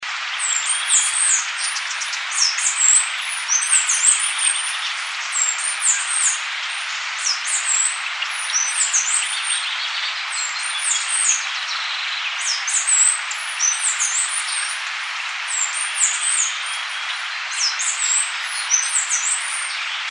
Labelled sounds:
White-browed Brushfinch (Arremon torquatus)
- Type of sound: song
- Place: Tariquia, El Cajón, Tarija, Bolivia
- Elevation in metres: 670
- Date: 2004-08-20 7:15